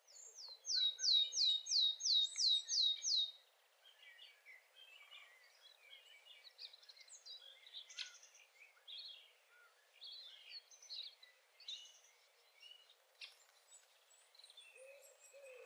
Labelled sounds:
Willow Tit (Poecile montanus)
- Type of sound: song
- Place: Oder-Spree (near Spreenhagen), Brandenburg, Germany
- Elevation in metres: 40
- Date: 2020-03-29 06:39